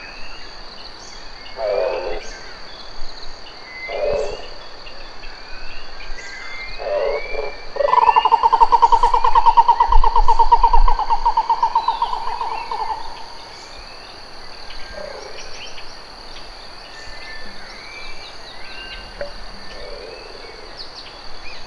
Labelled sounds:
Great Blue Turaco (Corythaeola cristata)
- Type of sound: call
- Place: Mainaro, Kibale National Park, Kamwenge, Western Region, Uganda
- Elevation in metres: 1200
- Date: 2013-03-17 07:45
- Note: Bird continues calling as it flies away during the recording, then lands and calls a couple more times very distantly